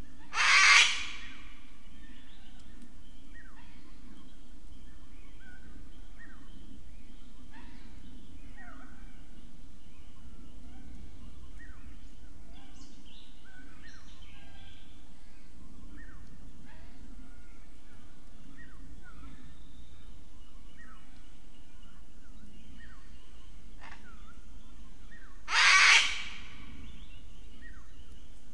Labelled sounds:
Sulphur-crested Cockatoo (Cacatua galerita)
- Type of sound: call